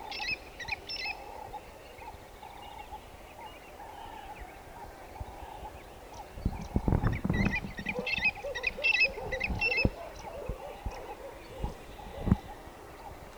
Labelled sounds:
Orange River Francolin (Scleroptila gutturalis)
- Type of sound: call